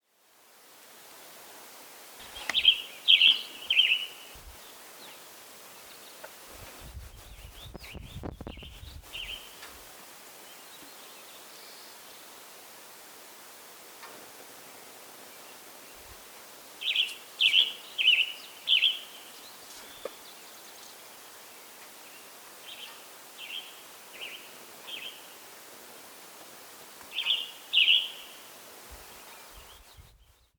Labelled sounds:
Western Tanager (Piranga ludoviciana)
- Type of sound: song
- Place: Bosque del Oso SWA, Las Animas Cty, Colorado, United States
- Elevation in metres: 2200
- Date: 2018-06-21 13:04